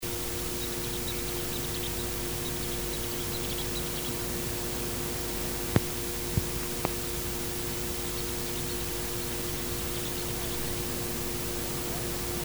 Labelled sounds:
D'Orbigny's Chat-Tyrant (Ochthoeca oenanthoides)
- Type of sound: call
- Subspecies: polionota
- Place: Ayacucho: W Yaurihuiri lakes, Peru
- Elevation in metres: 4200
- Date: 1987-03-13
- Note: Ref. tape 2B 245-, -254